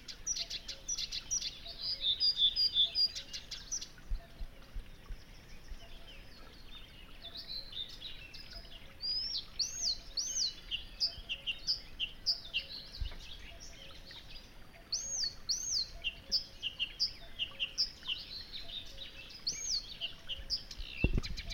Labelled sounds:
Blyth's Reed Warbler (Acrocephalus dumetorum)
- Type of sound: song